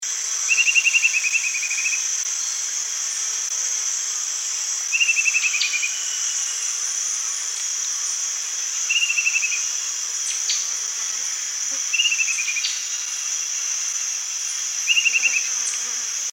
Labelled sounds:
Tiny Tyrant-Manakin (Tyranneutes virescens)
- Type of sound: alarm call
- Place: Manaus. Road off BR174 at km 41, Brazil
- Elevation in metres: 100
- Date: 1998-12-15 08:00
- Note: Terra firme forest. Identified by Andrew Whittaker, who wrote:"This is a very agitated call of Tiny Tyrant-Manakin Tyranneutes virescens. They have this call in the canopy and it's not at all like their song from understory! The bird's call is a little faster than normal but easy to ID. May have been alarming at a snake. I recall one excited bird watched doing this near the tower many years ago! "